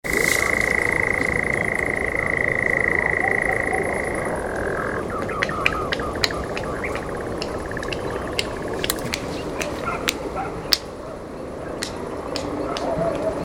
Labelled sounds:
European Nightjar (Caprimulgus europaeus)
- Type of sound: song
- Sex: male
- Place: Cologne, Provincia di Brescia, Lombardia, Italy
- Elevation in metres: 420
- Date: 2016-06-10 21:36
- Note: Song and wing-claps